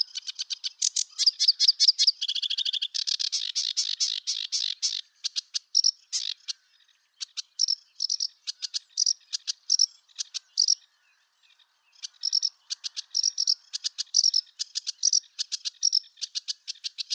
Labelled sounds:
Sedge Warbler (Acrocephalus schoenobaenus)
- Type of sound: song